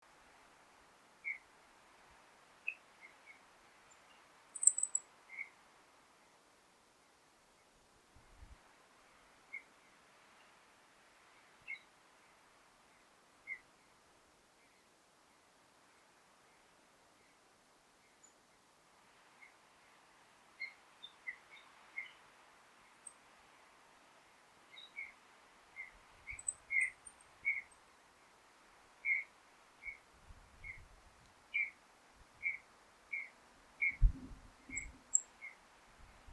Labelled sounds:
Mountain Bluebird (Sialia currucoides)
- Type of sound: call
- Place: Opal City, Crooked River National Grasslands, Jefferson County, Oregon, United States
- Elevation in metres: 950
- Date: 2018-06-09 14:46